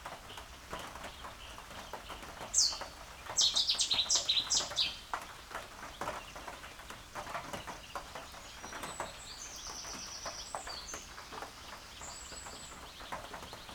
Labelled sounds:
Cetti's Warbler (Cettia cetti)
- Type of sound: song